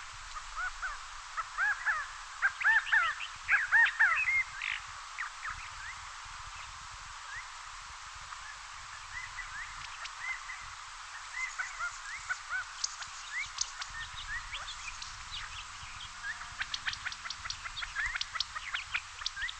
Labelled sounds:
California Quail (Callipepla californica)